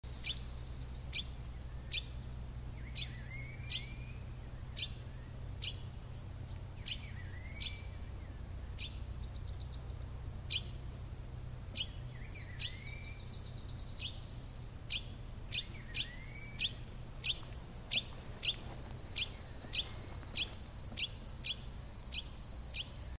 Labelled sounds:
Red Tanager (Piranga flava)
- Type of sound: call
- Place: Vargem Bonita - SC, Brazil
- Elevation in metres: 900
- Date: 2009-03-07 06:55